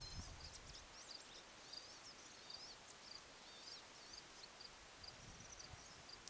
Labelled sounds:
Nile Valley Sunbird (Hedydipna metallica)
- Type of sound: call
- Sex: male
- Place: Al Aridhah, العارضة, جازان, Saudi Arabia
- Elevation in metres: 170
- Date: 2021-05-12 10:00